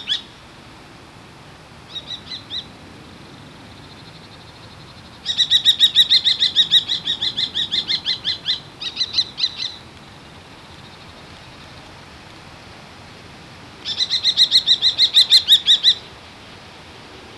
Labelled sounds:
Common Kestrel (Falco tinnunculus)
- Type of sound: call